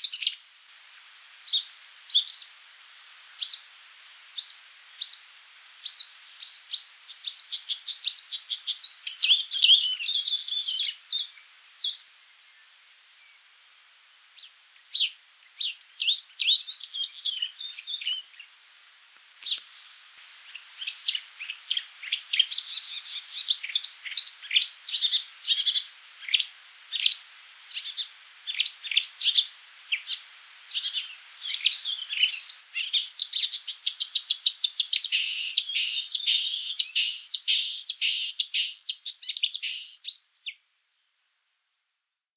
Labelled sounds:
Marsh Warbler (Acrocephalus palustris)
- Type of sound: song